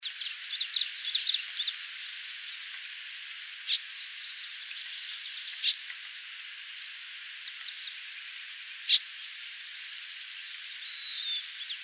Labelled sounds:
Common Yellowthroat (Geothlypis trichas)
- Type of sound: song
- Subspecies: arizela
- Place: Fish Creek, near Hyder, Alaska, United States
- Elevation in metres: 40
- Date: 2014-06-23 12:16
- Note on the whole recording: included in occidentalis by some, including Gibson & Kessel 1997 (I have no opinion)